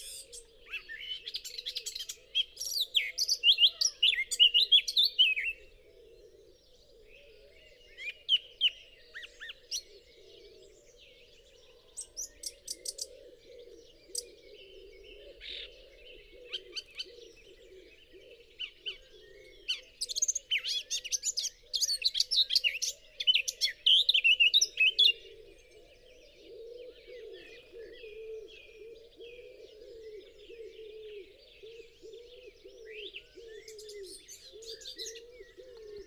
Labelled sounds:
Eurasian Blackcap (Sylvia atricapilla)
- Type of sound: song